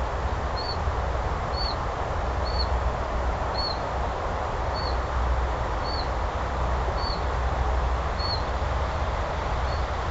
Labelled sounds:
Common Chiffchaff (Phylloscopus collybita)
- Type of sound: call